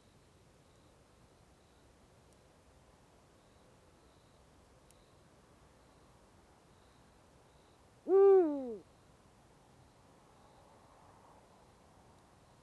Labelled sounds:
Eurasian Eagle-Owl (Bubo bubo)
- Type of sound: song